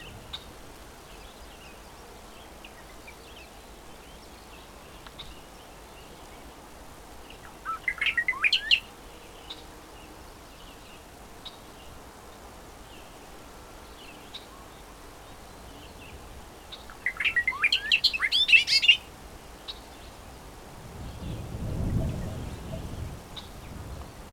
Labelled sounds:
Bobolink (Dolichonyx oryzivorus)
- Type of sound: song